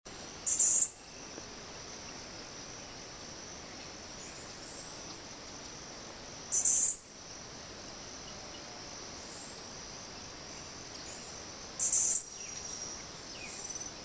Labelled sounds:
Sooty Grassquit (Asemospiza fuliginosa)
- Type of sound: song
- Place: Tapiraí, São Paulo, Brazil
- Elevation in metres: 950
- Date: 2009-12-29 08:06